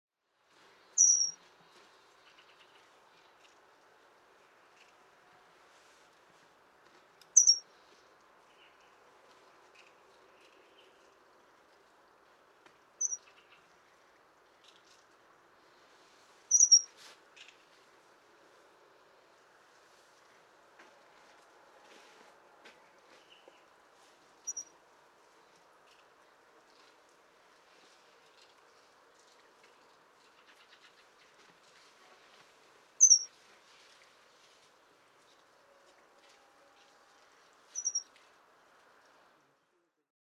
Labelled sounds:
Siberian Accentor (Prunella montanella)
- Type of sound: call
- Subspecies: montanella
- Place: Gmina Zatory (near Pniewo), pułtuski, Mazowieckie, Poland
- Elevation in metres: 100
- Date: 2021-01-21 10:50
- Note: Bird was find by Stanisław Sosiński - 11 year old boy in his bird feeder. Location exact